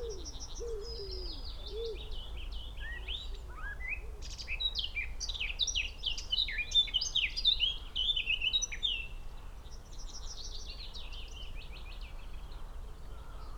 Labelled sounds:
Eurasian Blackcap (Sylvia atricapilla)
- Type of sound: song